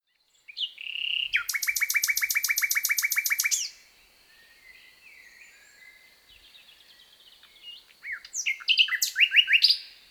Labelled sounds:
Common Nightingale (Luscinia megarhynchos)
- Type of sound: song
- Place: Gaillac, Tarn, Occitanie, France
- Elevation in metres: 240
- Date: 2017-05-30 21:25